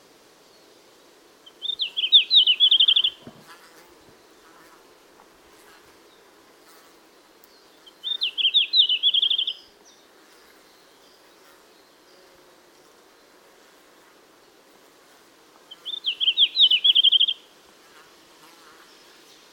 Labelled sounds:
Red-flanked Bluetail (Tarsiger cyanurus)
- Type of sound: song
- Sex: male
- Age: adult
- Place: Flatanger kommune, Trøndelag, Norway
- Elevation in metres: 200
- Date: 2020-06-18 13:55